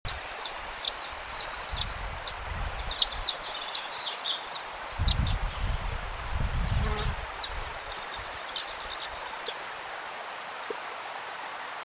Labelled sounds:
Eastern Bonelli's Warbler (Phylloscopus orientalis)
- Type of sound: call
- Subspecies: orientalis
- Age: adult, juvenile
- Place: Kazdağ National Park, Turkey
- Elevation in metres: 250
- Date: 2008-06-19 17:00